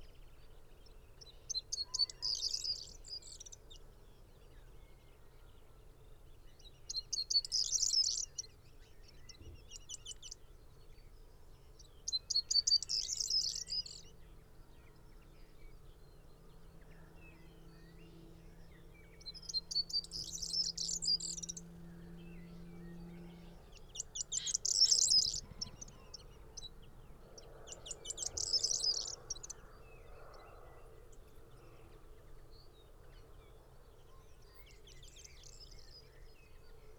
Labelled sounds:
Corn Bunting (Emberiza calandra)
- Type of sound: song